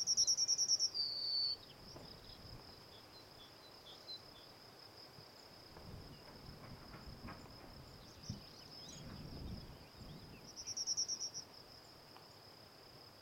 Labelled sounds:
Yellowhammer (Emberiza citrinella)
- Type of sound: song